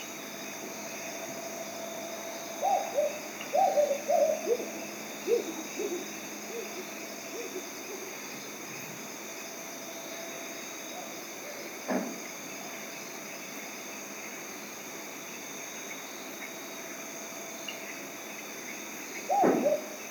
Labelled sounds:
African Wood Owl (Strix woodfordii)